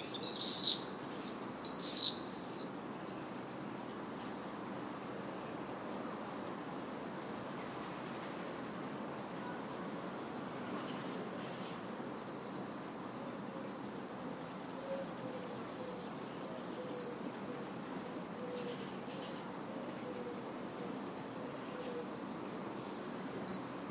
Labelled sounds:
Common Swift (Apus apus)
- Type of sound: call